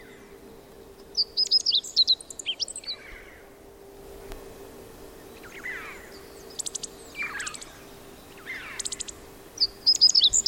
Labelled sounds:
Meadow Bunting (Emberiza cioides)
- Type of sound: song
- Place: Xining, Qinghai, China
- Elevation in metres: 2600
- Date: 2014-07-01 16:00